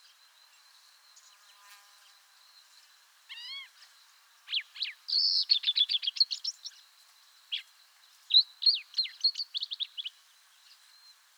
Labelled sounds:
Green-tailed Towhee (Pipilo chlorurus)